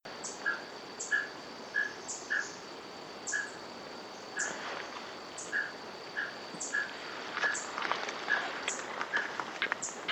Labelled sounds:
White-streaked Antvireo (Dysithamnus leucostictus)
- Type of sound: call
- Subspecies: leucostictus
- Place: Santa Cecilia track, above Paquisha, Zamora-Chinchipe, Ecuador
- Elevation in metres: 1800
- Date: 2013-08-31 10:30